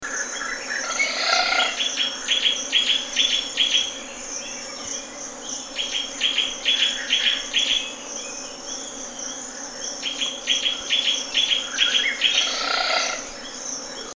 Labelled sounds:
African Broadbill (Smithornis capensis)
- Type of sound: song
- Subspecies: albigularis
- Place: Mokwazi Forest, nr Chibaka, Nkhata Bay, Northern Region, Malawi
- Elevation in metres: 600
- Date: 2015-12-03 05:48